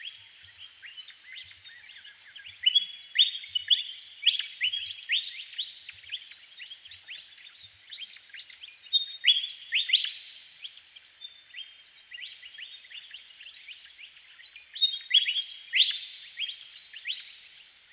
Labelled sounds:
Willie Wagtail (Rhipidura leucophrys)
- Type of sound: song